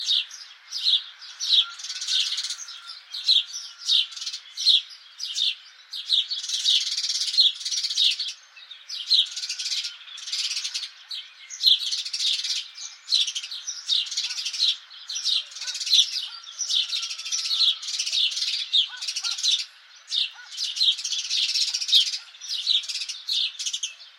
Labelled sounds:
Italian Sparrow (Passer italiae)
- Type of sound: call, song
- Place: Limni Agias, Chania, Crete, Greece
- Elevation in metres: 40
- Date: 2013-05-04 06:00
- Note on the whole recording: Feral dogs and motorbikes in the background, Filtered 1400Hz High Pass Filter and reduced input volume -4db